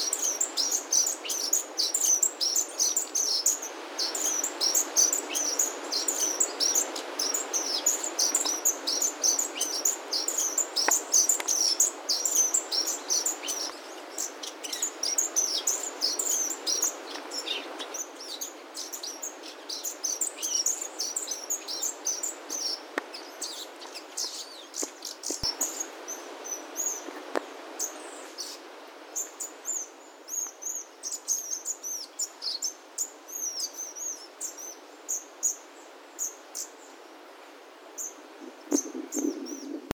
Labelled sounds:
Seychelles Sunbird (Cinnyris dussumieri)
- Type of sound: song